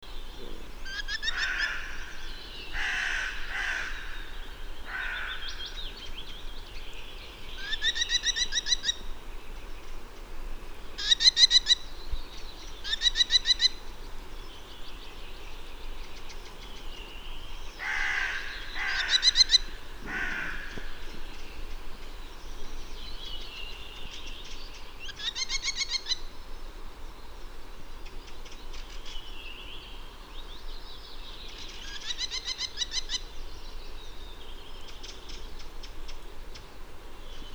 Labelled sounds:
Merlin (Falco columbarius)
- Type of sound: alarm call
- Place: Tana, Finnmark, Norway
- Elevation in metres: 300
- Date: 2004-06-16